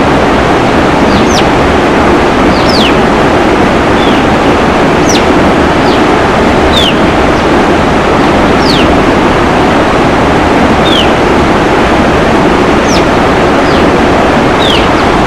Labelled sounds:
White-capped Tanager (Sericossypha albocristata)
- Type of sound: song